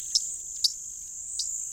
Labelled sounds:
Louisiana Waterthrush (Parkesia motacilla)
- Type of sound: call
- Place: Nabor Carillo, Estado de México, Mexico
- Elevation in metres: 2200
- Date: 2018-07-27 10:00
- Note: wildtronics mono amplified tascam DR05 calls when release from hand useful for bandr/ringer who deal with these two species: P. motacilla and P noveboracensis